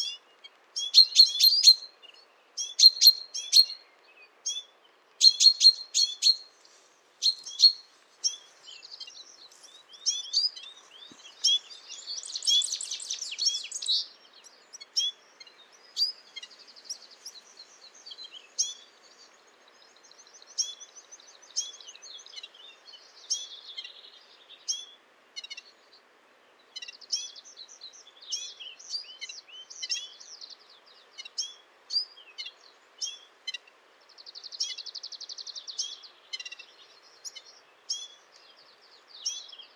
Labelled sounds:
Citril Finch (Carduelis citrinella)